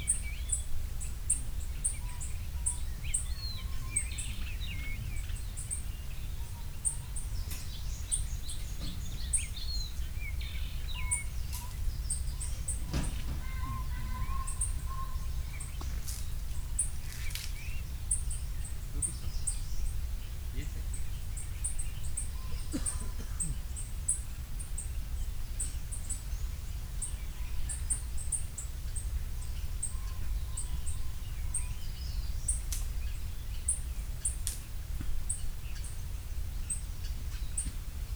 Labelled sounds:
Tristram's Bunting (Emberiza tristrami)
- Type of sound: call